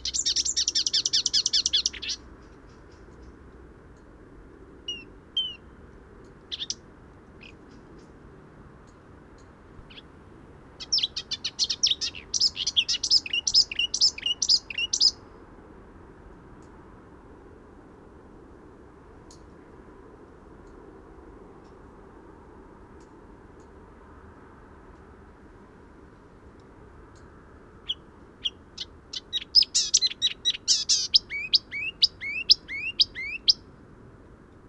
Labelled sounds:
Marsh Warbler (Acrocephalus palustris)
- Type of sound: song